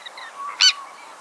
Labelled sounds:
Sandwich Tern (Thalasseus sandvicensis)
- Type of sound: call
- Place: Hyères, Var, Provence-Alpes-Côte d'Azur, France
- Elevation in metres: 0
- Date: 2017-06-18 20:00